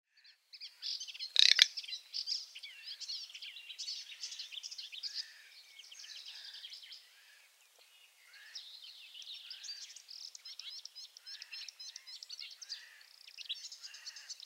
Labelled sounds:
Garganey (Spatula querquedula)
- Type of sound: call
- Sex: male
- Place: Lümanda vald, Saaremaa, Estonia
- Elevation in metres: 0
- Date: 2017-06-04 08:12